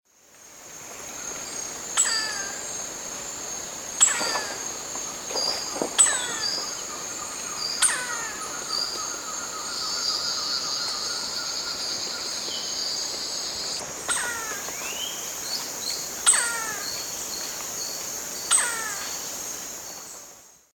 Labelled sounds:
Red-necked Woodpecker (Campephilus rubricollis)
- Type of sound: call
- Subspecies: rubricollis
- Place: Pastaza: Kapawi area, left bank Río Pastaza, Ecuador
- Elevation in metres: 250